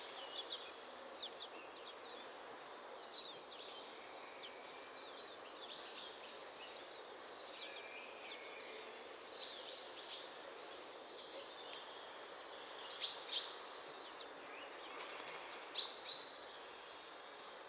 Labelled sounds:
Lesser Redpoll (Acanthis cabaret)
- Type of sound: flight call
- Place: Gazeran, Yvelines, Île-de-France, France
- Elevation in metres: 180
- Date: 2021-01-30 09:00